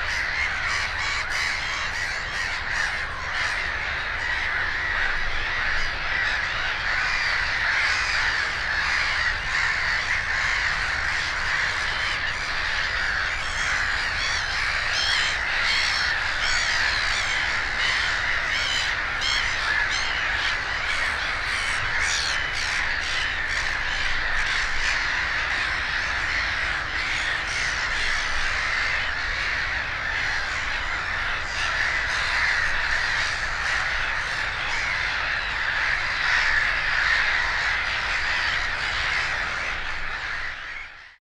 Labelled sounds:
Black-headed Gull (Chroicocephalus ridibundus)